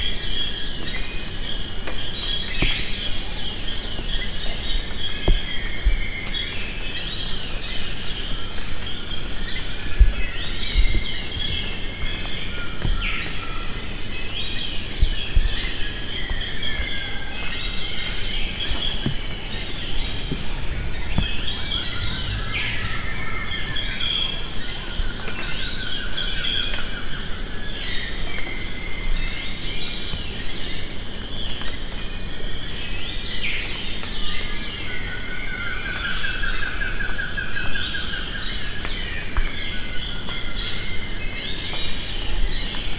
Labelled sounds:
Speckled Spinetail (Cranioleuca gutturata)
- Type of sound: song
- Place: Manu Wildlife Centre, Madre de Dios, Peru
- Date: 2006-06-08
- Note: Habitat: Terra firme. Weather: Clear. Perch height: 20m. Distance to observer: 12m. Id-ed by: Voice. Sex of main vocalizer: ?. Number vocalizing: 1